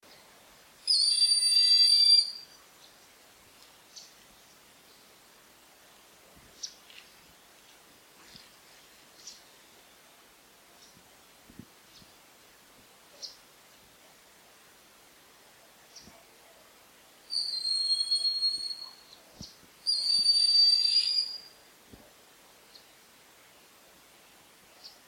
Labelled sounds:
Broad-winged Hawk (Buteo platypterus)
- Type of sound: call
- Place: Cerro Agua Buena, Honduras
- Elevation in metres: 1100
- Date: 2015-11-26 09:00